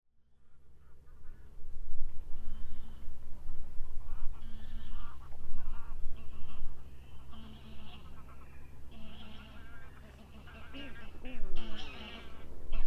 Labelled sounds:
Greylag Goose (Anser anser)
- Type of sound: call, song
- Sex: female, male
- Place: Han Vejle, Fjerritslev, North Jylland, Denmark
- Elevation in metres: 0
- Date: 2009-03-29 12:41